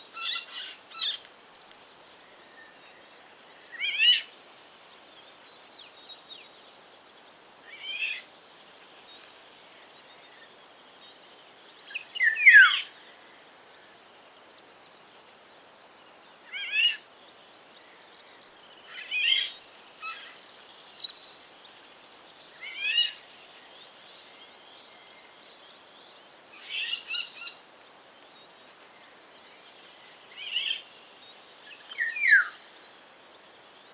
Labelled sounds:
Eurasian Golden Oriole (Oriolus oriolus)